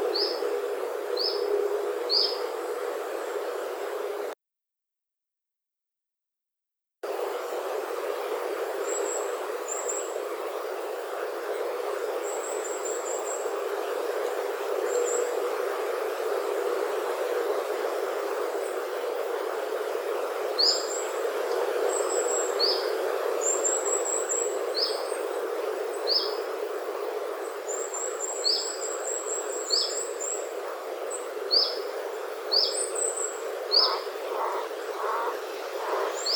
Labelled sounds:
Common Chiffchaff (Phylloscopus collybita)
- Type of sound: call